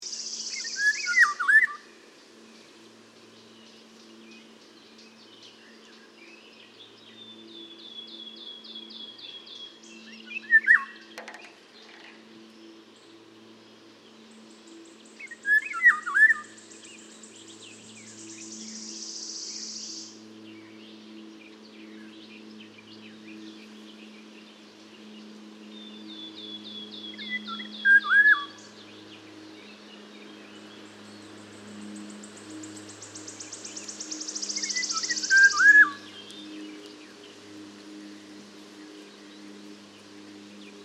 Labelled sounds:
Eurasian Golden Oriole (Oriolus oriolus)
- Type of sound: song
- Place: Bialowieza, Poland
- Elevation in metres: 160
- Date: 2012-05-16